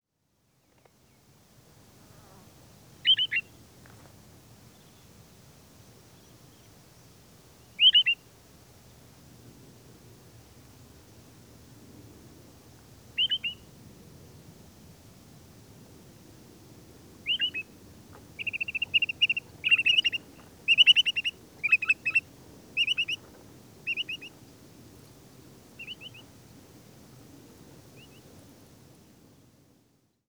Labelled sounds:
Terek Sandpiper (Xenus cinereus)
- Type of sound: call, flight call
- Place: Jiuduansha Wetland National Nature Reserve, Shanghai, China
- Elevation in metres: 0
- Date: 2023-09-07 18:19